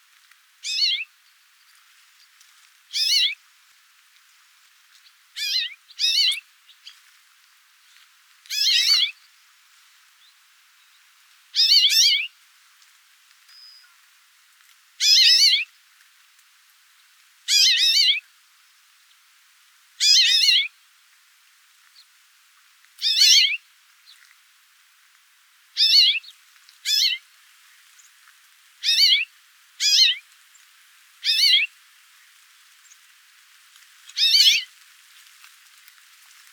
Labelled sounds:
Common Rosefinch (Carpodacus erythrinus)
- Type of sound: call
- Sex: female, male
- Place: Gmina Białowieża (near Białowieża), hajnowski, podlaskie, Poland
- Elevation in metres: 170
- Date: 2016-07-14 15:30